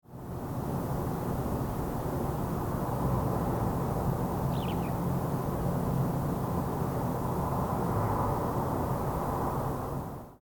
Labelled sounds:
Eurasian Skylark (Alauda arvensis)
- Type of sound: nocturnal flight call
- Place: Pihlajamäki, Helsinki, Uusimaa, Finland
- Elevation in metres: 40
- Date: 2020-04-15 01:38